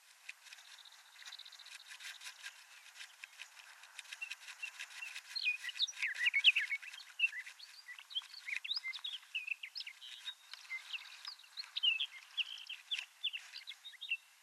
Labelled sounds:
Sage Thrasher (Oreoscoptes montanus)
- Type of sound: song